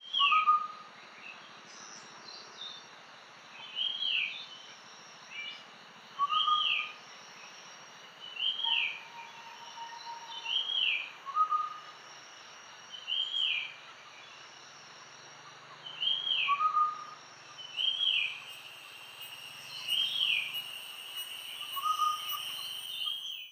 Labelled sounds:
Streak-breasted Scimitar Babbler (Pomatorhinus ruficollis)
- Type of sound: song
- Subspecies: beaulieui
- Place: Nakai Neua, Khammouane, Laos
- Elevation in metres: 650
- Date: 2021-07-12 07:30